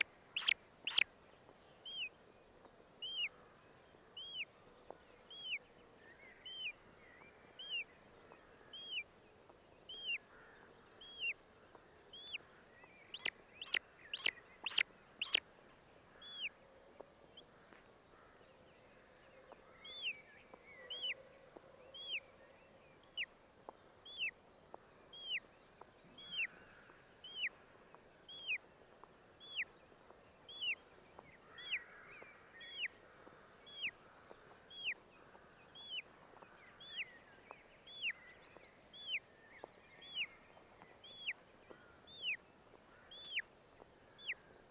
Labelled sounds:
Western Osprey (Pandion haliaetus)